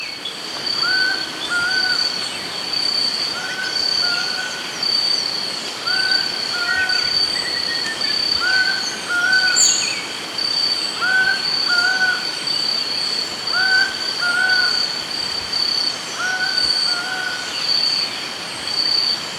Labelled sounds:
Laughing Falcon (Herpetotheres cachinnans)
- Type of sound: song
- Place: Campamento La Trampa, Tachira, Venezuela
- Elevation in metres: 1000
- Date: 2000-08-02 08:00
- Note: (Archiv. tape 114 side B track 41 seq. A)